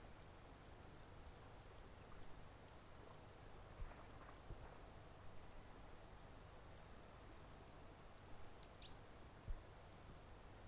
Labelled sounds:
Goldcrest (Regulus regulus)